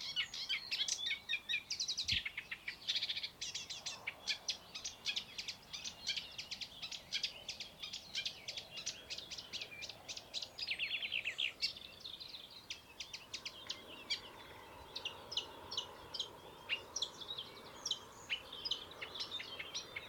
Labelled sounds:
Marsh Warbler (Acrocephalus palustris)
- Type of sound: song